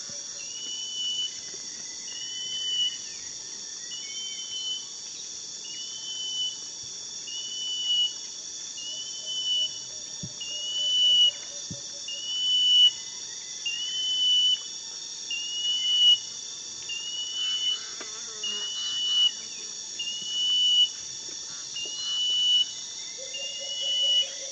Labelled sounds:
Black-headed Tailorbird (Orthotomus nigriceps)
- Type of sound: song
- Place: PICOP, Bislig, Mindanao, Philippines
- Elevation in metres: 160
- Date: 2016-05-29 06:00